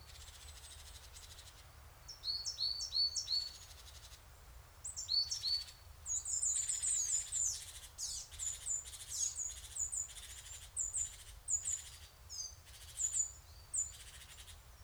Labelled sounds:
Coal Tit (Periparus ater)